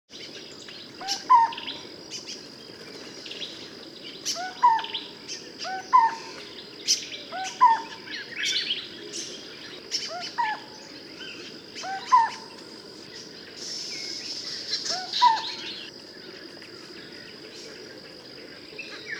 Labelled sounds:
Lineated Barbet (Psilopogon lineatus)
- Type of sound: call
- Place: Cat Tien National Park, Cochinchina, Vietnam
- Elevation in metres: 70
- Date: 2013-01-01 06:41